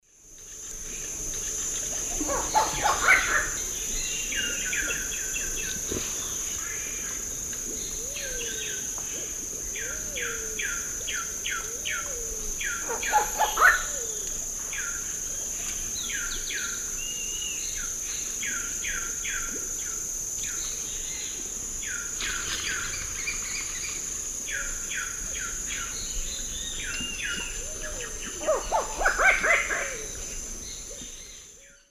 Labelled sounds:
Sungrebe (Heliornis fulica)
- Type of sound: call
- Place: Pastaza: Kapawi area, left bank Río Pastaza, Ecuador
- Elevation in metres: 250